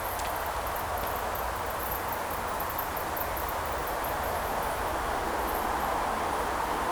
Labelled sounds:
Brown Long-eared Bat (Plecotus auritus)
- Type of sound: social call
- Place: Stora Vika, Södertörn, Södermanland, Sweden
- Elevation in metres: 40
- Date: 2023-08-11 21:59
- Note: This recording constitutes part of the Recording set Fladdermöss med hörbara komponenter